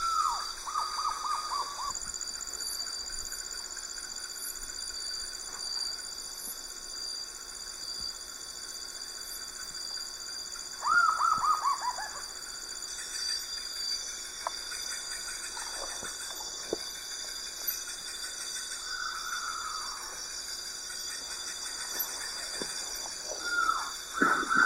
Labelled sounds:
Moluccan Owlet-nightjar (Aegotheles crinifrons)